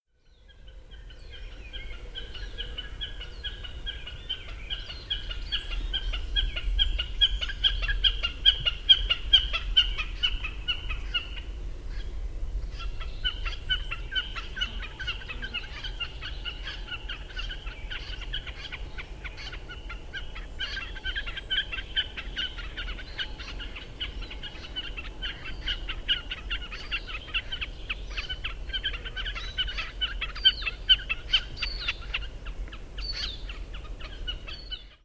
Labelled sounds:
Common Snipe (Gallinago gallinago)
- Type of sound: song
- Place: Jönköping, Jönköpings län, Sweden
- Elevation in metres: 220
- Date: 2014-04-18 20:00